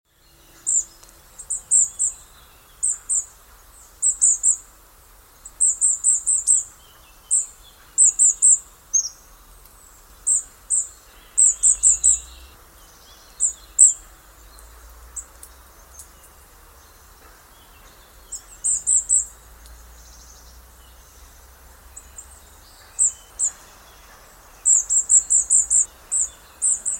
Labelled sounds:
Long-tailed Tit (Aegithalos caudatus)
- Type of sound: call
- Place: Estuário do Âncora, Caminha, Viana do Castelo, Portugal
- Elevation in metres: 0
- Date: 2022-08-09 07:59